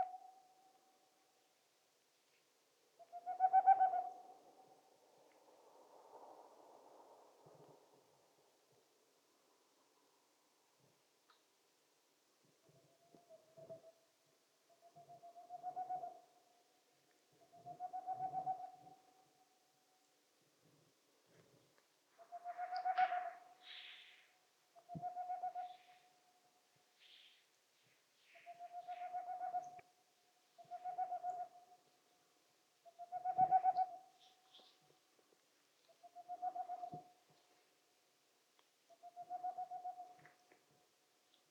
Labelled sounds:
Boreal Owl (Aegolius funereus)
- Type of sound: song